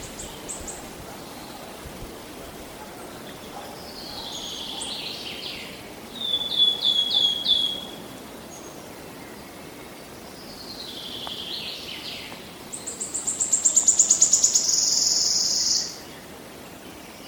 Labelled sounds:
Wood Warbler (Phylloscopus sibilatrix)
- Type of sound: song